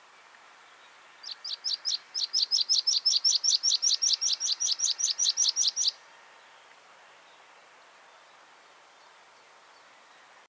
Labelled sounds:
Meadow Pipit (Anthus pratensis)
- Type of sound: song